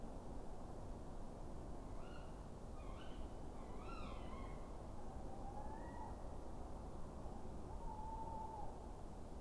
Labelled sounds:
Tawny Owl (Strix aluco)
- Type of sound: call
- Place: Great Britain (near Huddersfield), West Yorkshire, England, United Kingdom
- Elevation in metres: 150
- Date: 2021-02-26 01:30